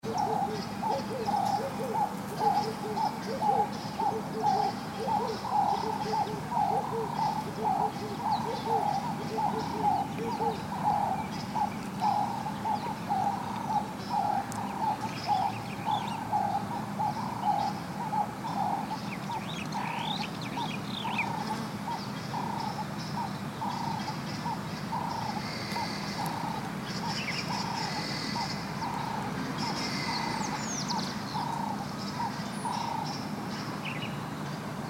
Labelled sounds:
Red-eyed Dove (Streptopelia semitorquata)
- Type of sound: call, song
- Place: Malewa, Naivasha, Nakuru County, Kenya
- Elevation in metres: 1900
- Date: 2019-09-17 07:30